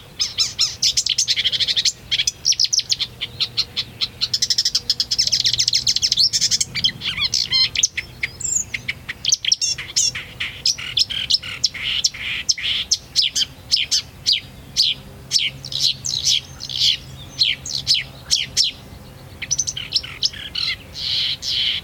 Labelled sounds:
Marsh Warbler (Acrocephalus palustris)
- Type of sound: song